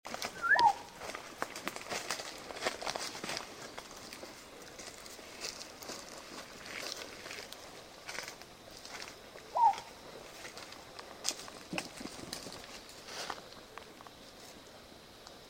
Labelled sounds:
Rufous-headed Ground Roller (Atelornis crossleyi)
- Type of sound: call
- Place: Ranomafana National Park, Haute Matsiatra, Fianarantsoa, Madagascar
- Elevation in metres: 1200
- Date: 2015-11-15 10:30
- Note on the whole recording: Very quiet this year due to the dry conditions, we eventually got this one to show nicely